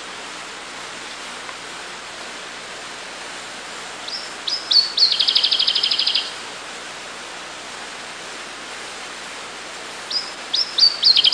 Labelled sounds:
Barratt's Warbler (Bradypterus barratti)
- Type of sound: call